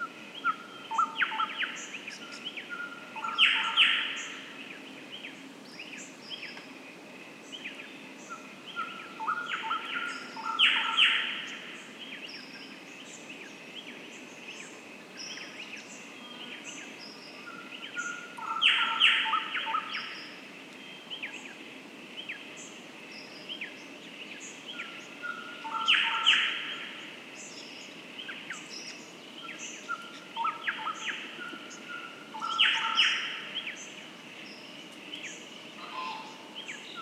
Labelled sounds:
Grey Shrikethrush (Colluricincla harmonica)
- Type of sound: song